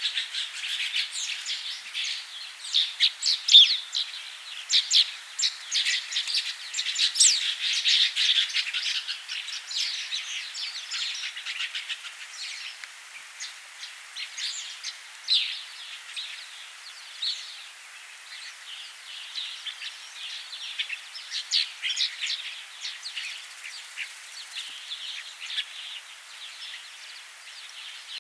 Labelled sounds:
Grey-crowned Rosy Finch (Leucosticte tephrocotis)
- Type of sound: call